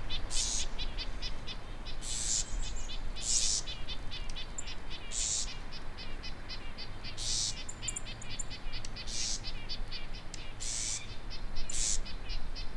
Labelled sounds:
Bewick's Wren (Thryomanes bewickii)